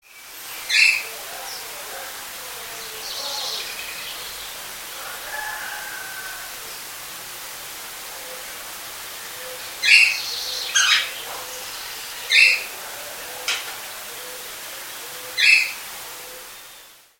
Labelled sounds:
Short-crested Flycatcher (Myiarchus ferox)
- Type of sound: song
- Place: Morada da Ganja, Barra Mansa, Rio de janeiro, Brazil
- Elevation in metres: 438
- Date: 2009-09-14 8:30